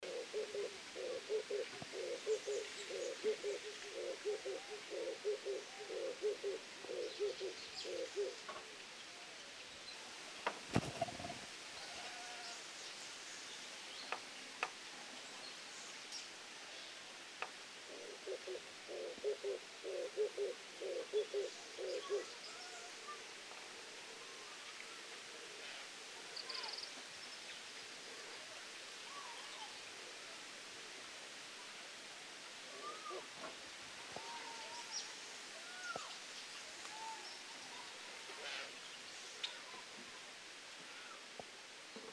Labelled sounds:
Red-eyed Dove (Streptopelia semitorquata)
- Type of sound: song
- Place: Nature's Prime Island, Lake Bunyonyi, Kigezi District, Uganda
- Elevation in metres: 1965
- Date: 2010-06-30 18:30
- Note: display song male, different bird than 64965xc; probably this location